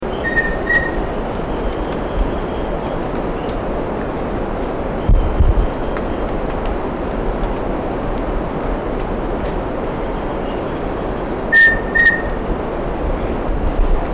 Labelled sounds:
Rufous-breasted Antthrush (Formicarius rufipectus)
- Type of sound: song
- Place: Mindo, Pichincha, Ecuador
- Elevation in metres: 1300
- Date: 2005-03-13 9:00